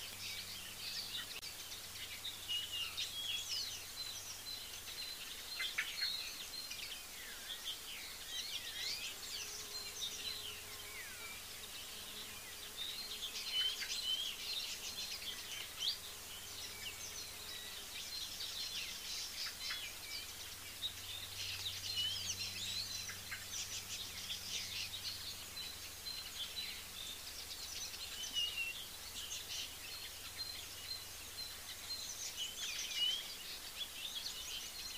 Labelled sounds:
Common Linnet (Linaria cannabina)